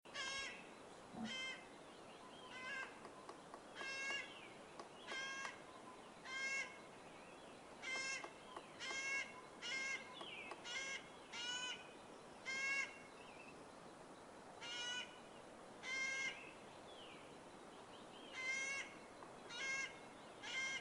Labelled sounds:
Spotted Nutcracker (Nucifraga caryocatactes)
- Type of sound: call
- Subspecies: owstoni
- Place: Taiwan Dasyeushan Forest Reserve, Taiwan
- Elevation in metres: 2400
- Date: 2010-05-17 10:00